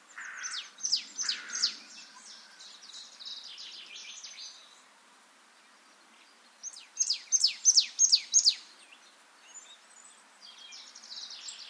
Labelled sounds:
Marsh Tit (Poecile palustris)
- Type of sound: call